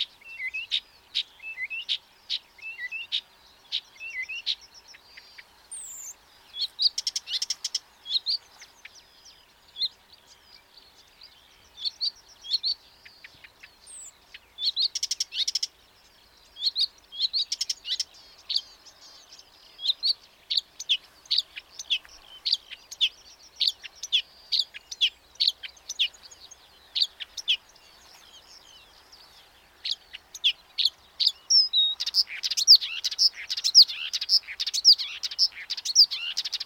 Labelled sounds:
Blyth's Reed Warbler (Acrocephalus dumetorum)
- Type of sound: song